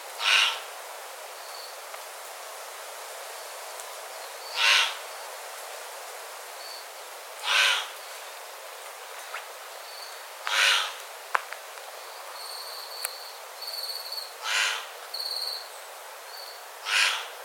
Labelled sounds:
Lidth's Jay (Garrulus lidthi)
- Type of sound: song
- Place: Amami Bird Observation Forest, Kagoshima, Japan
- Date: 2018-05-16 18:19